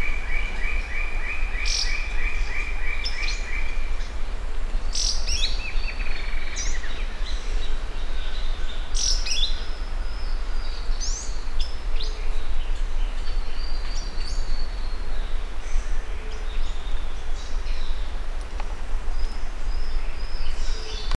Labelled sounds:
Yellow-green Grosbeak (Caryothraustes canadensis)
- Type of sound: song